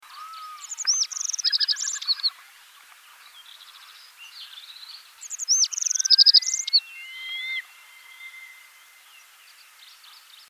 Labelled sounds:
Kozlov's Accentor (Prunella koslowi)
- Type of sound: song
- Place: Baga Bogt, Baruunbayan-Ulaan, Övörkhangai, Mongolia
- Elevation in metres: 2400
- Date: 2017-05-27 06:16